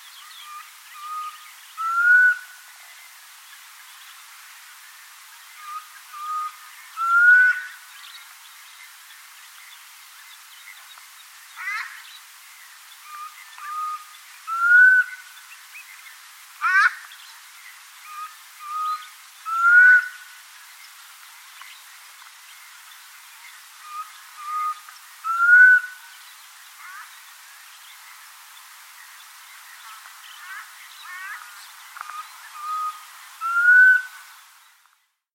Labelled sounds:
Black Cuckoo (Cuculus clamosus)
- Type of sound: song
- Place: Port Alfred, Western District, Eastern Cape, South Africa
- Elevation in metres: 0
- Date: 2016-10-30 07:11